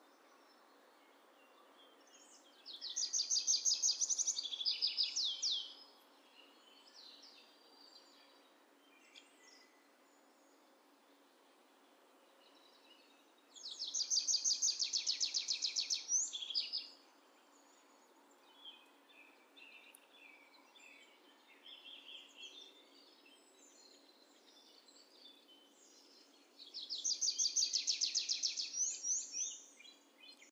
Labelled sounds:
Tree Pipit (Anthus trivialis)
- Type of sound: song